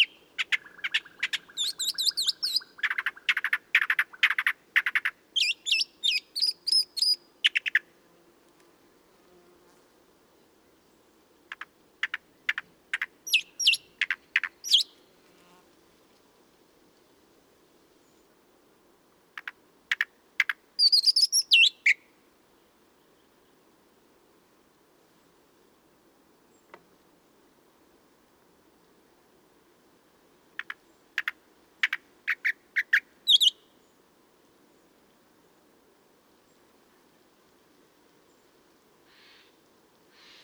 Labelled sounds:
Chilean Mockingbird (Mimus thenca)
- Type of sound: song